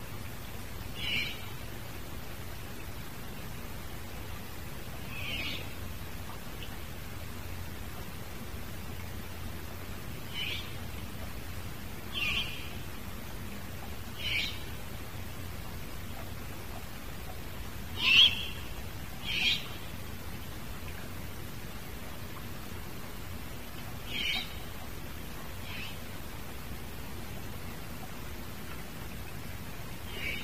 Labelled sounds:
Great Horned Owl (Bubo virginianus)
- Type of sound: call